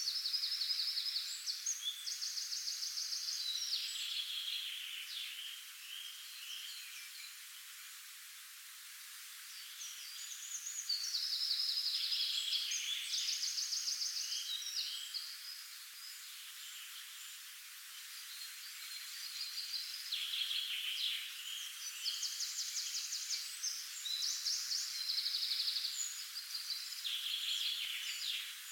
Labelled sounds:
Eurasian Wren (Troglodytes troglodytes)
- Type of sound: song